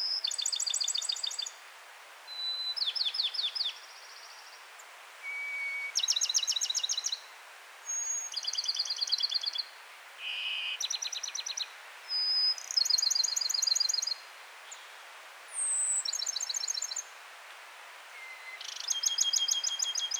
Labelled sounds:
Bachman's Sparrow (Peucaea aestivalis)